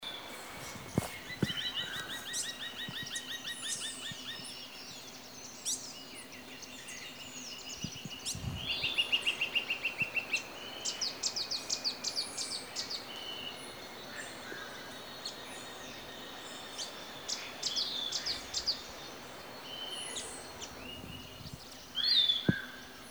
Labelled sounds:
Planalto Woodcreeper (Dendrocolaptes platyrostris)
- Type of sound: song
- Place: Itatiaia National Park - Donati Hotel, Brazil
- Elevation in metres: 950
- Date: 2010-10-23 12:22